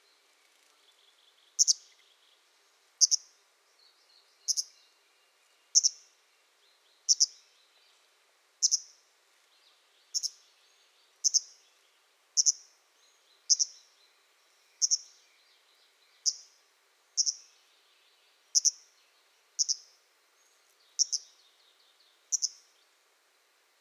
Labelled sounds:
Arctic Warbler (Phylloscopus borealis)
- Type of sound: call